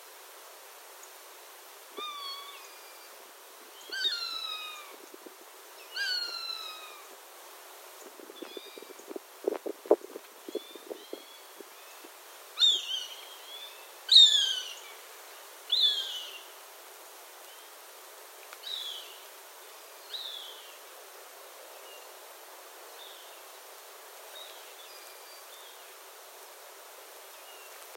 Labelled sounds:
Cooper's Hawk (Accipiter cooperii)
- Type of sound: begging call
- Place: Laurelwood Park, San Mateo County, California, United States
- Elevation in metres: 100
- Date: 2020-07-26 09:00